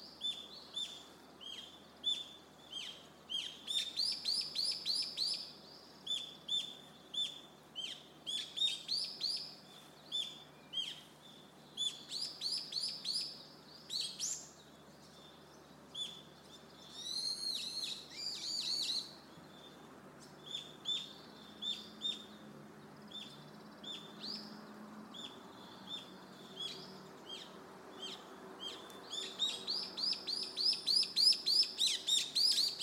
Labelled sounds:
Brown-eared Bulbul (Hypsipetes amaurotis)